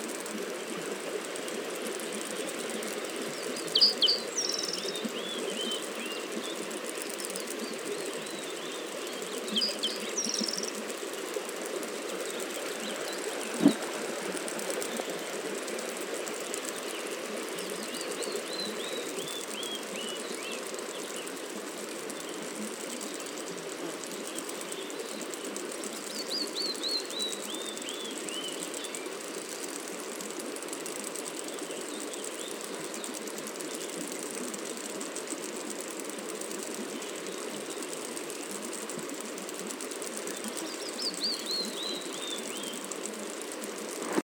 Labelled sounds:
Canyon Wren (Catherpes mexicanus)
- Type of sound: song